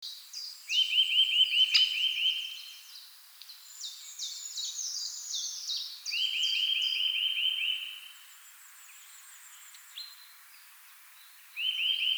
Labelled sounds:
Eurasian Nuthatch (Sitta europaea)
- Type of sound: song
- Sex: male
- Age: adult
- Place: Waldrand, Feldmark Nord, Hagenheim/Hofstetten, Landsberg am Lech, Oberbayern, Bayern, Germany
- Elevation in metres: 700
- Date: 2020-04-03 10:11
- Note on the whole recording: songtype two (compared with XC593796)